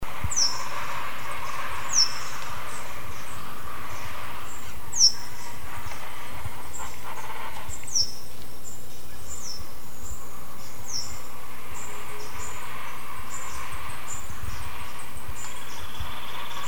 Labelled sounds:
Fan-tailed Warbler (Basileuterus lachrymosus)
- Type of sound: call
- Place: Laguna La Maria, Colima, Mexico
- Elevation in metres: 1250
- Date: 2001-02-22 07:45